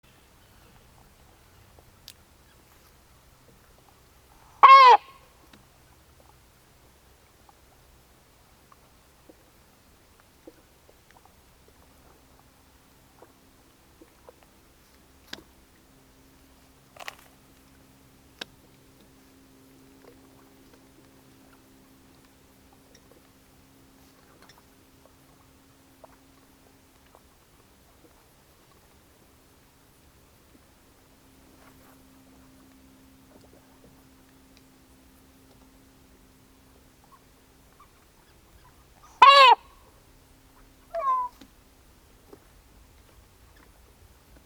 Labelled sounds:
Caspian Gull (Larus cachinnans)
- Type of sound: call
- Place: Vorotynsky District, Nizhny Novgorod Oblast, Russian Federation
- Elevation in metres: 60
- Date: 2020-08-02 18:30